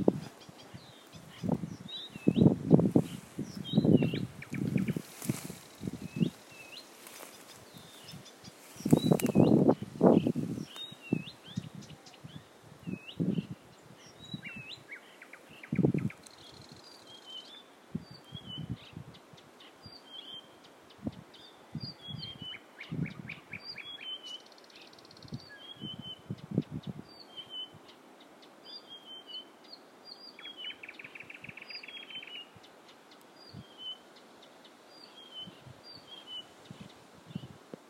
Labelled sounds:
Blyth's Reed Warbler (Acrocephalus dumetorum)
- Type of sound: song